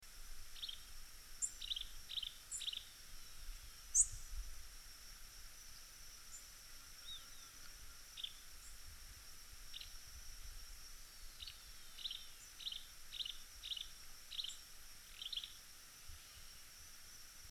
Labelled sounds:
Tawny-crowned Pygmy Tyrant (Euscarthmus meloryphus)
- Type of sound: song
- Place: Cedro - Santa Cruz Cabrália, Bahia, Brazil
- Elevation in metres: 170
- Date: 2012-05-11 06:30